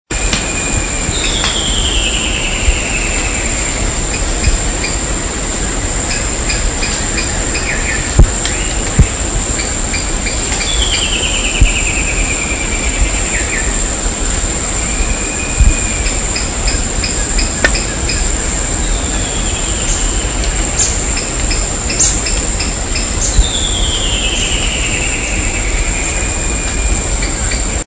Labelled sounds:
White-bellied Antbird (Myrmeciza longipes)
- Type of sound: song
- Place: Monte Alegre, state of Pará, Brazil
- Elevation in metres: 200
- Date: 2006-09-22 07:00